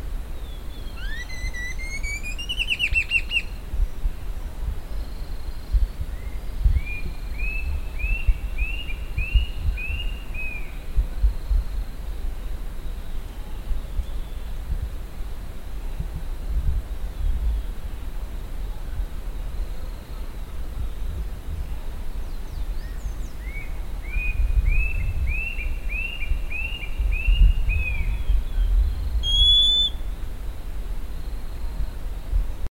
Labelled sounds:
Green-backed Becard (Pachyramphus viridis)
- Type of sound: song